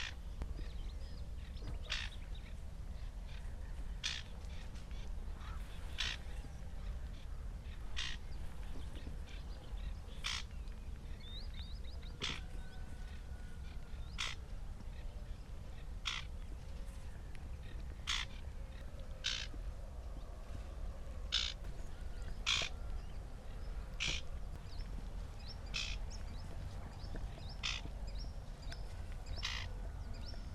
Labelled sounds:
Eurasian Reed Warbler (Acrocephalus scirpaceus)
- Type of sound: alarm call